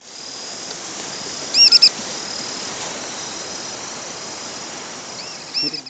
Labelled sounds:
Cliff Flycatcher (Hirundinea ferruginea)
- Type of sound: call
- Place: Santa María, Boyacá, Colombia
- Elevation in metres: 1600
- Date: 2016-05-14 14:00